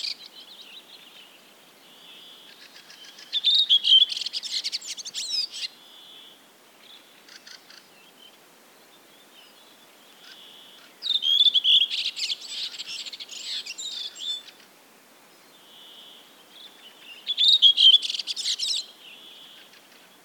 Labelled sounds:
Redwing (Turdus iliacus)
- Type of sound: song